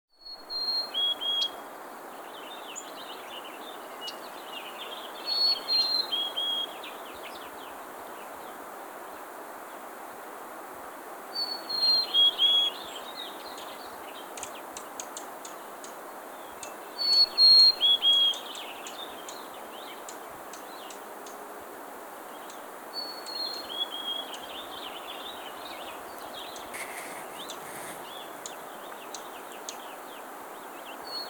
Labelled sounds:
Mountain Chickadee (Poecile gambeli)
- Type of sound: song
- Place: Winthrop, Okanogan County, Washington, United States
- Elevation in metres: 850
- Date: 1990-05-07 08:00
- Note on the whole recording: Stereo. Two Sennheiser mics with analog cassette tape